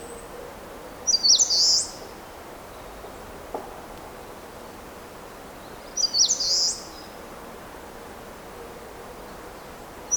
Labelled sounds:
Eastern Crowned Warbler (Phylloscopus coronatus)
- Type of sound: call